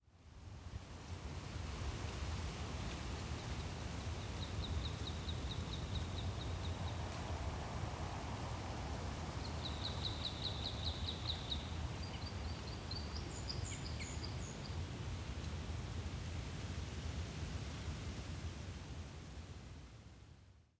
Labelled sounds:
Red Crossbill (Loxia curvirostra)
- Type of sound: song
- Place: Naturpark Stromberg-Heuchelberg, Baden-Württemberg, Germany
- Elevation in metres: 280
- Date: 2016-02-28
- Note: Cut 2 of 4